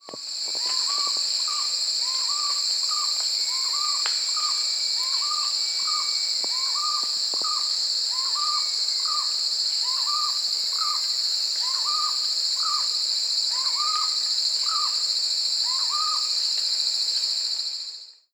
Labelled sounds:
Collared Puffbird (Bucco capensis)
- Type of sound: song
- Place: Reserva Natural Palmarí, Rio Javarí, AM, Brazil
- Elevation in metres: 80
- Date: 2018-09-10 09:00